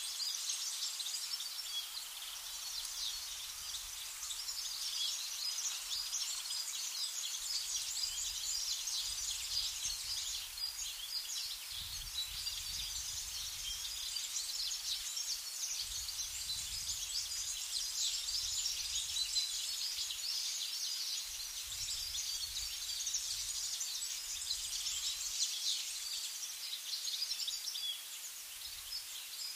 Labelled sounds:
European Serin (Serinus serinus)
- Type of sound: song